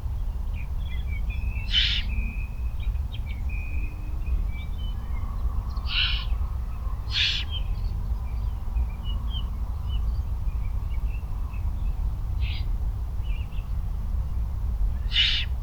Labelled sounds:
Eurasian Eagle-Owl (Bubo bubo)
- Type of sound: begging call